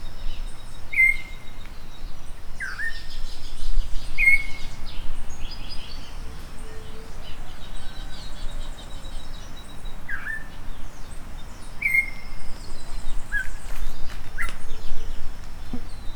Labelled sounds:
Black-striped Sparrow (Arremonops conirostris)
- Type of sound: song
- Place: El Valle de Antón, Coclé Province, Panama
- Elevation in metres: 600
- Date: 2018-09-03 07:02